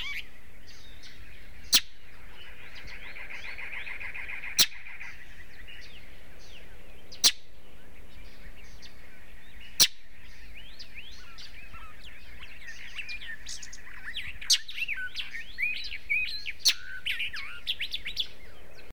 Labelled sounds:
Grey Thrasher (Toxostoma cinereum)
- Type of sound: song